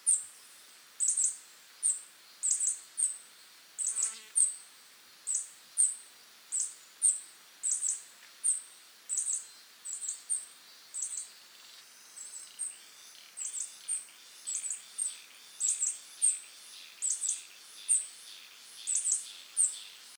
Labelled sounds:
Great-billed Hermit (Phaethornis malaris)
- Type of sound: song